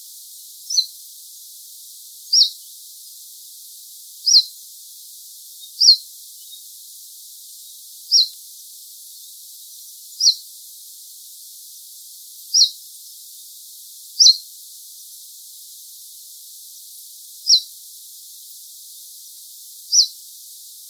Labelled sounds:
Common Chiffchaff (Phylloscopus collybita)
- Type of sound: call
- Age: juvenile
- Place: Momas, Pyrénées-Atlantiques, Aquitaine, France
- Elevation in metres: 150
- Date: 2016-08-24 10:00